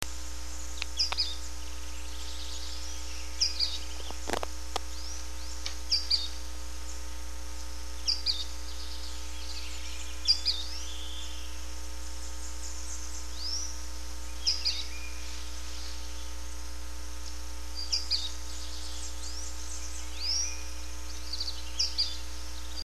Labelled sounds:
Sooty-fronted Spinetail (Synallaxis frontalis)
- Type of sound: song
- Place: Mata do Estado, São Vicente Férrer, Pernambuco, Brazil
- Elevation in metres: 547
- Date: 2009-09-29 8:15